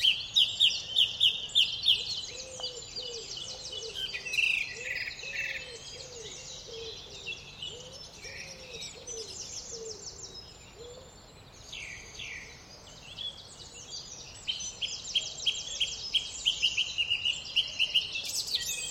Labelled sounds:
Song Thrush (Turdus philomelos)
- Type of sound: song